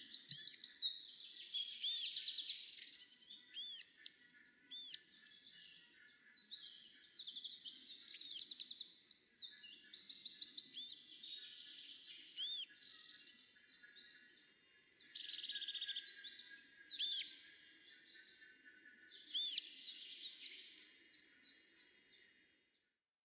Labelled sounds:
European Crested Tit (Lophophanes cristatus)
- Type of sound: song